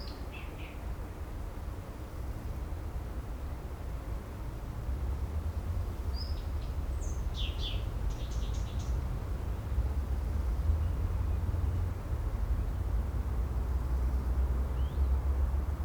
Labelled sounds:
Blyth's Reed Warbler (Acrocephalus dumetorum)
- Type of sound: song